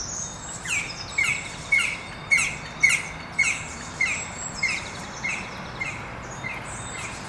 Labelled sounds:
Black Woodpecker (Dryocopus martius)
- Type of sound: flight call
- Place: Dahme-Spreewald (near Berlin), Berlin, Germany
- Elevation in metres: 50
- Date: 2018-04-17 09:02